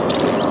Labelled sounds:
Golden-crowned Emerald (Cynanthus auriceps)
- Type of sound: call
- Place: Tepoztlán, Tepoztlán, Morelos, Mexico
- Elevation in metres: 1900
- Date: 2014-02-14 07:00